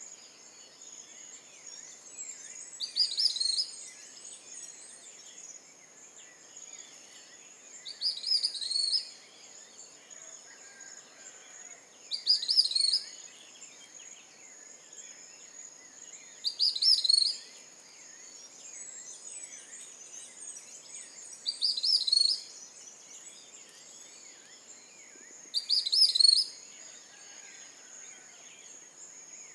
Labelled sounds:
Grey Kingbird (Tyrannus dominicensis)
- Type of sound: call